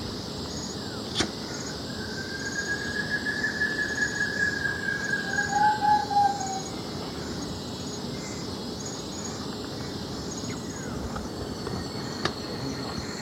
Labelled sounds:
Thrush-like Antpitta (Myrmothera campanisona)
- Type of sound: song